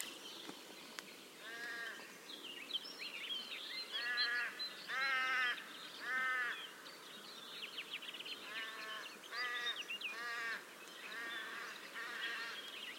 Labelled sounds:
Hooded Crow (Corvus cornix)
- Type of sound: call, song
- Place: Verona (near La Costa), Verona, Veneto, Italy
- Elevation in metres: 340
- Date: 2015-04-25 07:00